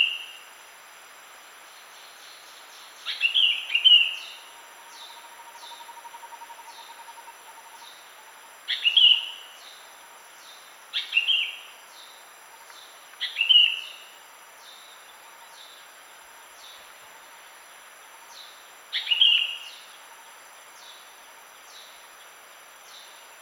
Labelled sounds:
Sooty-headed Bulbul (Pycnonotus aurigaster)
- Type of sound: song